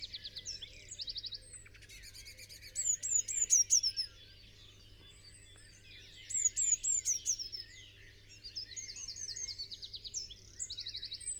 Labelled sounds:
Eurasian Blue Tit (Cyanistes caeruleus)
- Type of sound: song
- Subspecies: obscurus
- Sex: male
- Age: adult
- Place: Ryedale District (near Helperthorpe), North Yorkshire, England, United Kingdom
- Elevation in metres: 80
- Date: 2020-05-07 04:43
- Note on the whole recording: Blue tit song ... dpa 4060s in parabolic on tripod to MixPre3 ... not edited ... background noise